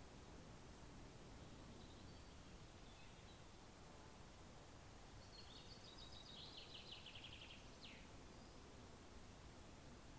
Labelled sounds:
Common Chaffinch (Fringilla coelebs)
- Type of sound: song